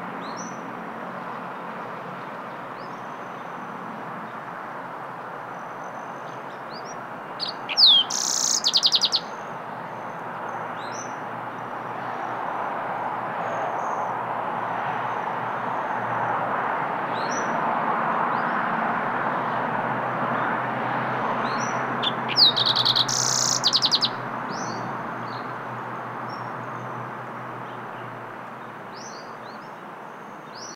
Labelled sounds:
Green-tailed Towhee (Pipilo chlorurus)
- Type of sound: song